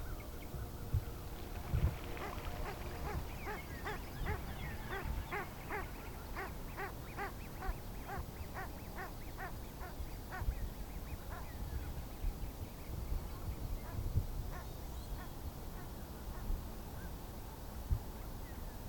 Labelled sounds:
Ring-necked Duck (Aythya collaris)
- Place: Hyland Lake Park Reserve - Recreation Area (near Bloomington), Hennepin County, Minnesota, United States
- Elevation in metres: 260
- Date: 2022-04-04 10:00